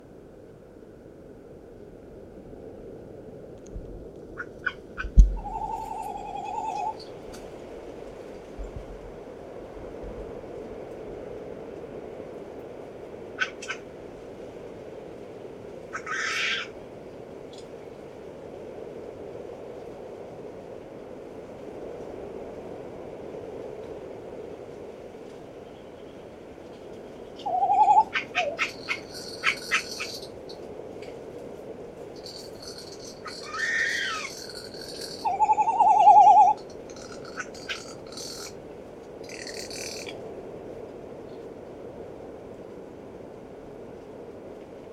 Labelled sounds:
Great Frigatebird (Fregata minor)
- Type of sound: begging call, call, song
- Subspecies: palmerstoni
- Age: adult, juvenile
- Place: Tuamotus Islands, The Tuamotu and Gambier Islands, France
- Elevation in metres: 0
- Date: 2021-01-23 09:30